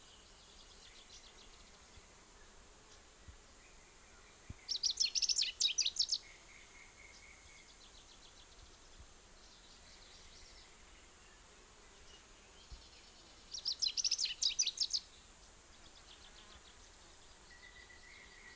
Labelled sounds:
Rufous-crowned Sparrow (Aimophila ruficeps)
- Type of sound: song